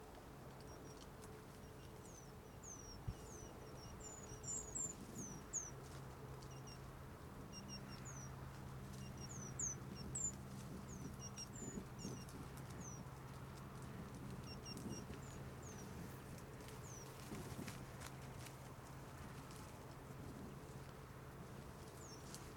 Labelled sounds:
Eurasian Penduline Tit (Remiz pendulinus)
- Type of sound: call
- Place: Gmina Rydzyna (near Dąbcze), leszczyński, Greater Poland Voivodeship, Poland
- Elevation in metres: 90
- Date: 2021-11-12 09:32